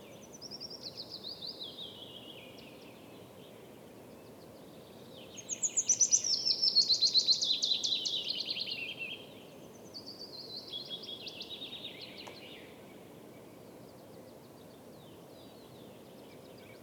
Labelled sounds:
Willow Warbler (Phylloscopus trochilus)
- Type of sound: song